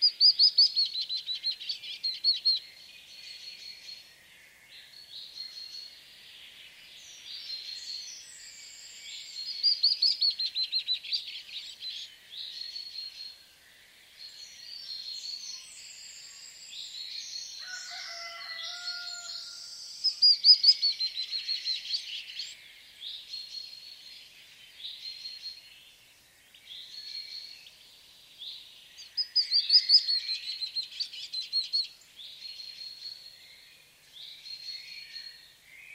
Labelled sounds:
Willow Warbler (Phylloscopus trochilus)